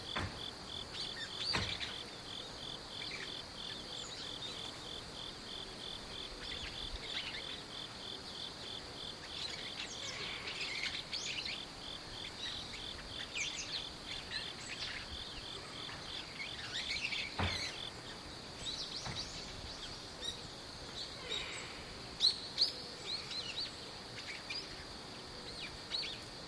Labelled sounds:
Brown-eared Bulbul (Hypsipetes amaurotis)
- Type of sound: call
- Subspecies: amaurotis
- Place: Seosan-si, Chungcheongnam-do, South Korea
- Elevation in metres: 120
- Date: 2014-09-07 07:00
- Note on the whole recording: soft calls from 3 birds